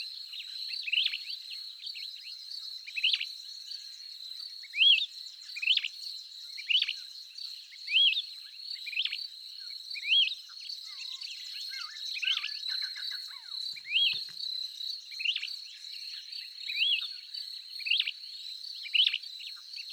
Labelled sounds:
Pileated Flycatcher (Xenotriccus mexicanus)